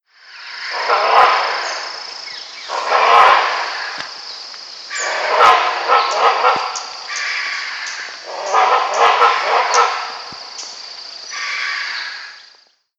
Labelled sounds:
Great Hornbill (Buceros bicornis)
- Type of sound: flight call
- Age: adult
- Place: Kaziranga National Park, Assam, India
- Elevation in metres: 90
- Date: 2010-12-19 09:00